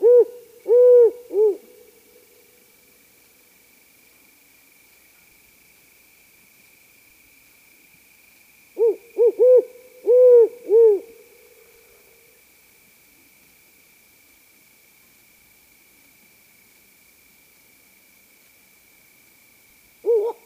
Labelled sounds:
Great Horned Owl (Bubo virginianus)